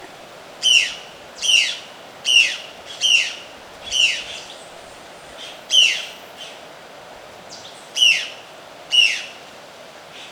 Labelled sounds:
Violaceous Jay (Cyanocorax violaceus)
- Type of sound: call
- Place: Villa Carmen Research Station, Peru
- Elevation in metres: 500
- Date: 2017-11-27 12:30